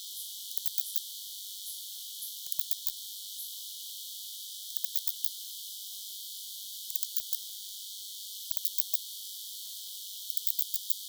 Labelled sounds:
Dodecanese Bright Bush-cricket (Poecilimon deplanatus)
- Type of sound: calling song